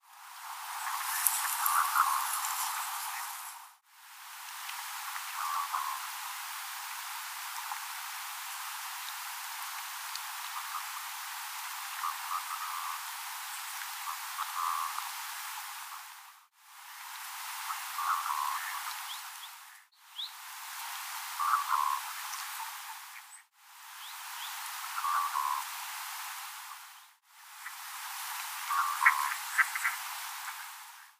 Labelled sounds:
Common Merganser (Mergus merganser)
- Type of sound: call
- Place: Kiel Channel near Wennbüttel, Dithmarschen, Schleswig-Holstein, Germany
- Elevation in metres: 0
- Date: 2013-03-14 13:30